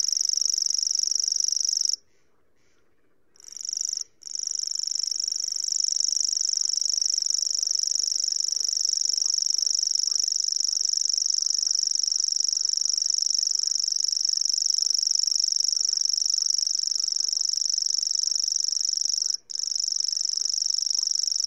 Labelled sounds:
Common Grasshopper Warbler (Locustella naevia)
- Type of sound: song